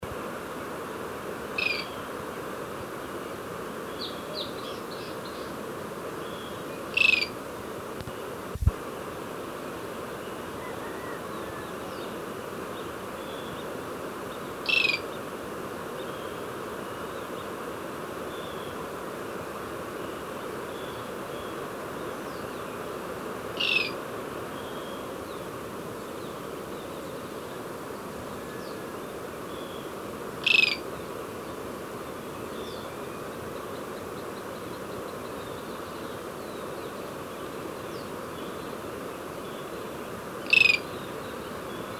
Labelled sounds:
Cinnamon-breasted Tody-Tyrant (Hemitriccus cinnamomeipectus)
- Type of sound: song
- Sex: male
- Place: Zamora-Chinchipe: Chinapinza at 1700 m, Ecuador
- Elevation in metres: 1700
- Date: 1990-09-12